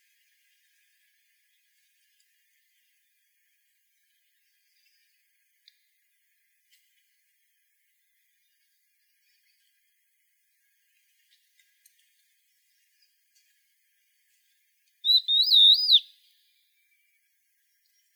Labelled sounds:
Stripe-backed Antbird (Myrmorchilus strigilatus)
- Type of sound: song